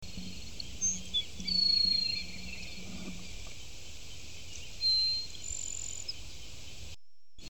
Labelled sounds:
Grassland Sparrow (Ammodramus humeralis)
- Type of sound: song
- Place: Parque Estadual Mata dos Godoy, Londrina, Parana, Brazil
- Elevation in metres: 600
- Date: 2010-08-19 7:44